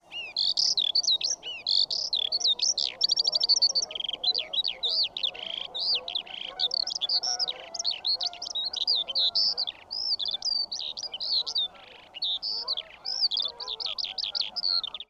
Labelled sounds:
Eurasian Skylark (Alauda arvensis)
- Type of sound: song
- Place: Degernäs, Umeå, Västerbottens län, Sweden
- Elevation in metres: 10
- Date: 2019-04-16 12:00